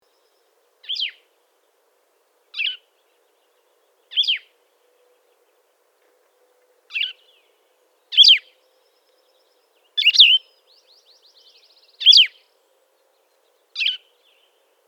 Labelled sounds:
Plumbeous Vireo (Vireo plumbeus)
- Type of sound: song
- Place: Guadalupe Mountains National Park, Culberson Co., Texas, United States
- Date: 2009-05-15 11:00